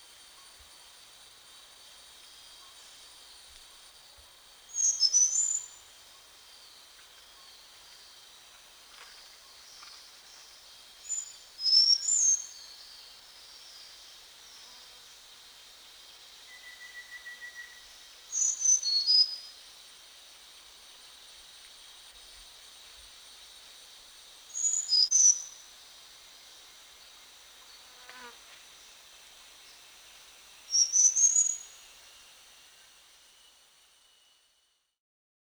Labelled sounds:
Rufous-chested Flycatcher (Ficedula dumetoria)
- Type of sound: song